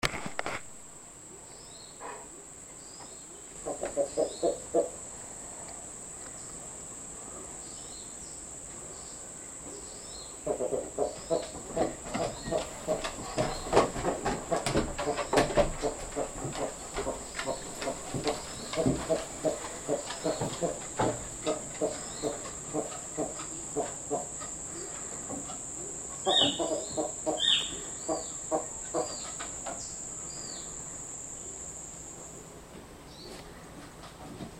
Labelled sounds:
Australian Brushturkey (Alectura lathami)
- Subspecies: lathami
- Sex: male
- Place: Cassowary House, Kuranda, Queensland, Australia
- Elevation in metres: 360
- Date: 2013-01-03 07:30